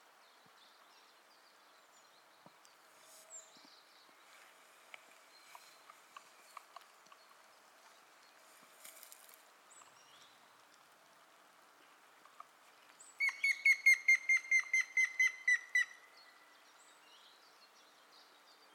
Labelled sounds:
Grey-headed Woodpecker (Picus canus)
- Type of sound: song